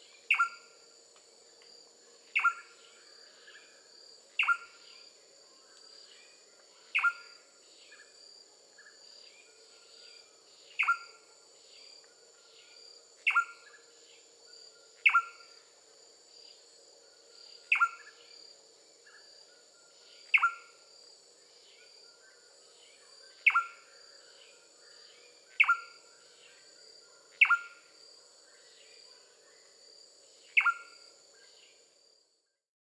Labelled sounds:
Greater Racket-tailed Drongo (Dicrurus paradiseus)
- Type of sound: song